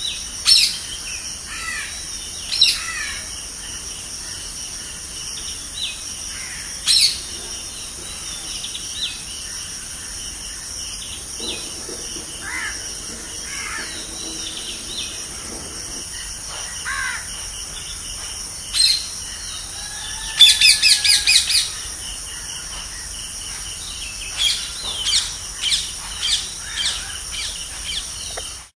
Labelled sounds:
Rose-ringed Parakeet (Psittacula krameri)
- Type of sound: call